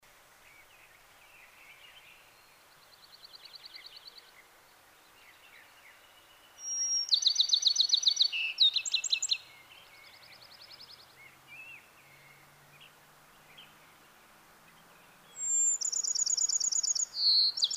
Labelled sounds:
Bachman's Sparrow (Peucaea aestivalis)
- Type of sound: song
- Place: White Oak (near Newport), Carteret County, North Carolina, United States
- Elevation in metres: 10
- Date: 2021-04-05 08:10